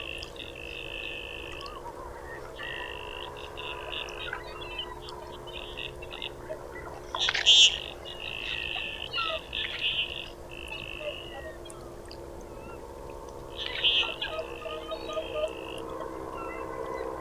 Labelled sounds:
Common Goldeneye (Bucephala clangula)
- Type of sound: song